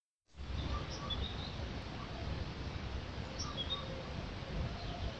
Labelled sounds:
Great Tit (Parus major)
- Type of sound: call
- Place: Valdagno (near Lora di Sotto), Provincia di Vicenza, Veneto, Italy
- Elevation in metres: 360
- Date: 2020-02-18 10:00
- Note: The call came from a tree